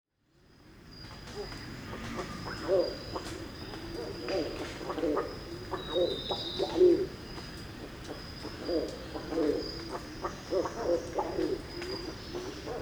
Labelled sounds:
Wompoo Fruit Dove (Ptilinopus magnificus)
- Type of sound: call, song
- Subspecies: keri
- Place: Mona Mona, Mareeba Shire, Queensland, Australia
- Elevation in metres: 460
- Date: 2023-02-10 08:00